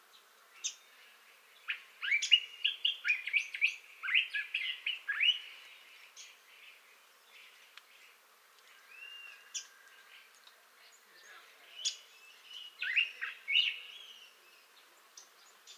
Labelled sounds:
Curve-billed Thrasher (Toxostoma curvirostre)